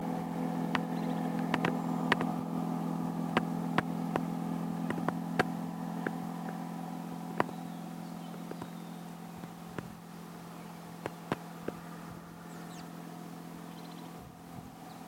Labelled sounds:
Upland Sandpiper (Bartramia longicauda)
- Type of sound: call
- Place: Peterborough, Peterborough County, Ontario, Canada
- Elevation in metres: 220
- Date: 2015-06-29 20:00
- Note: What I assume is the Flight call of Upland Sandpiper beside road (Centre Line Smith. A rare breeder in these parts these days. There were two birds in this location. call is twice in recording and in background